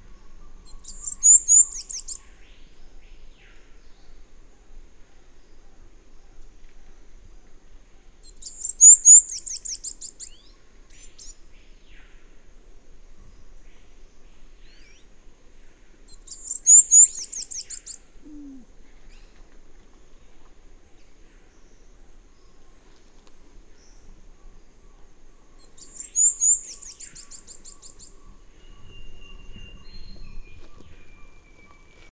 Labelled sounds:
Slate-colored Seedeater (Sporophila schistacea)
- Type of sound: song